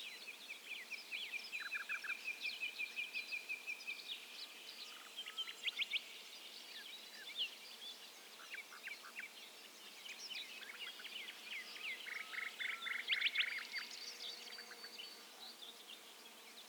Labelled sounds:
Common Nightingale (Luscinia megarhynchos)
- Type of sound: song